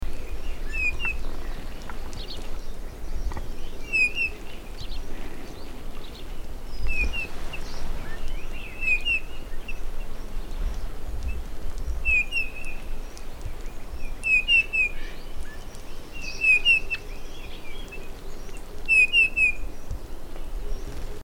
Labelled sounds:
Grey-headed Bullfinch (Pyrrhula erythaca)
- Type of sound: call
- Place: southeast of Balangshan Pass, c3800m, Sichuan, China
- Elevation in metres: 3500
- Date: 2012-06-02 16:00